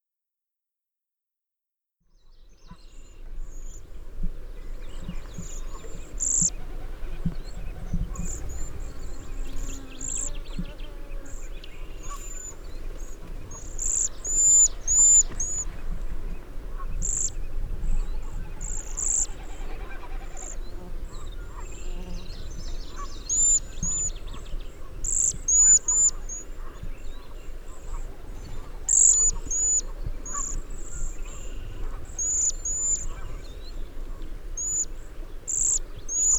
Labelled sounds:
Cedar Waxwing (Bombycilla cedrorum)
- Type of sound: call
- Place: Fraser-Fort George F, Fraser-Fort George, British Columbia, Canada
- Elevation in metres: 600
- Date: 2017-06-06 20:30
- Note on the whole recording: A group of Cedar Waxwings perched in a dead snag at the edge of a farm field on Eaglet Lake